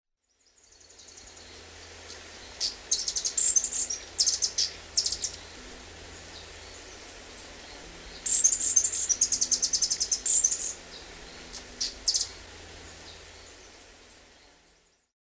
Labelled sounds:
Andean Emerald (Uranomitra franciae)
- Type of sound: call, song
- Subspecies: viridiceps
- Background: House Wren (Troglodytes aedon)
- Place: Pichincha: 1-4 km SSW of Tandayapa, Ecuador
- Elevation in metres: 1900